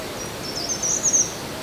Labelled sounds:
Short-toed Treecreeper (Certhia brachydactyla)
- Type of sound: song
- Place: Vila Nova de Cacela (near Tavira), Vila Real de Santo António, Faro, Portugal
- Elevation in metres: 0
- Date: 2019-05-04 20:09